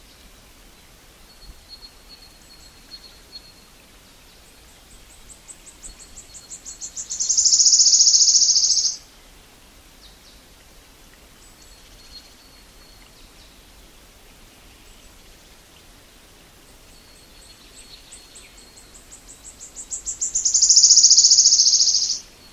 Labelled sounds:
Wood Warbler (Phylloscopus sibilatrix)